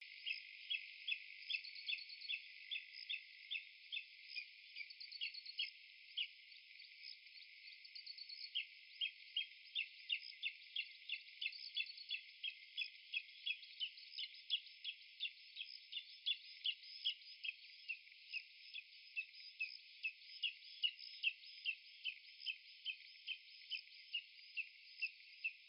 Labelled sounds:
Indian Spotted Eagle (Clanga hastata)
- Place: Belagavi, Karnataka, India
- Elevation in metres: 750
- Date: 2016-07-27 07:30